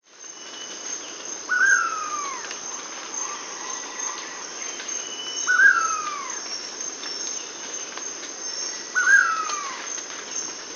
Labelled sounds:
Blue-headed Pitta (Hydrornis baudii)
- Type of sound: song
- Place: Danum Valley Field Centre, Danum Valley, Sabah, Borneo, Malaysia
- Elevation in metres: 160
- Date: 2013-12-29 06:49